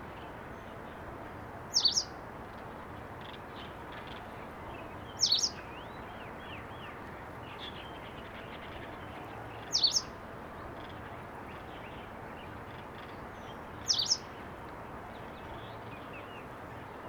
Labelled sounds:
White Wagtail (Motacilla alba)
- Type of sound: call